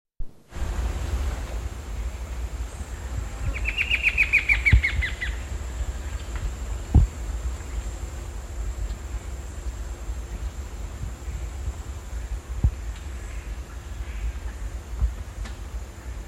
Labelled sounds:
Todd's Antwren (Herpsilochmus stictocephalus)
- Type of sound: song
- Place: Iwokrama Forest, Guyana
- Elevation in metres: 20
- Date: 2006-11-23